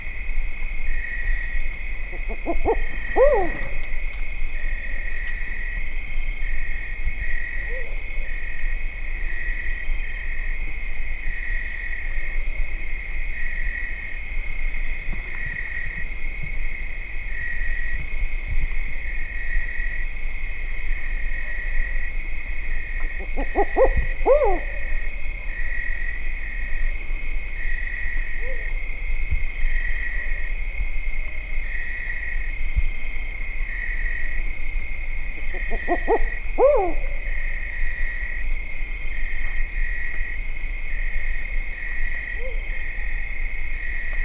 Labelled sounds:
Black-banded Owl (Strix huhula)
- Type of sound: song
- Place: Canaan - village, Peru
- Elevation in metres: 2000
- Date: 2022-07-13 20:00